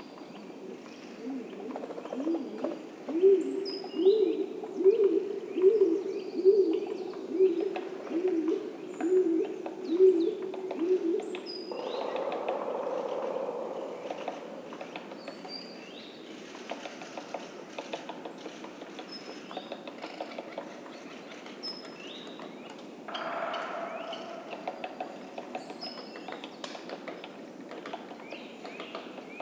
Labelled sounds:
Stock Dove (Columba oenas)
- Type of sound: song